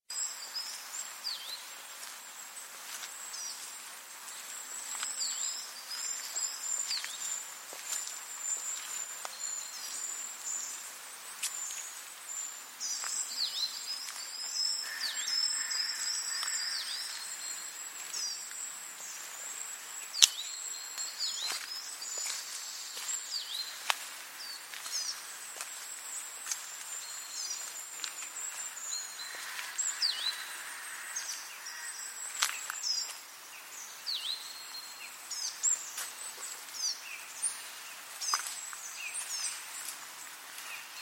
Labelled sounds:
Great Tit (Parus major)
- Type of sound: call
- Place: Fenken Ravensburg, Baden-Wurttemberg, Germany
- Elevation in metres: 600
- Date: 2014-09-15 07:30
- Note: it is definitely not Periparus ater. It affects the call zjui . The bird stayed in the upper canopy areas of a mixed forest and moved towards the west, bird on migration. I checked without success Ph. trochiloides, humei. I have no more idea currently. What could it be? Thanks for your aid and suggestions. Regards MH FN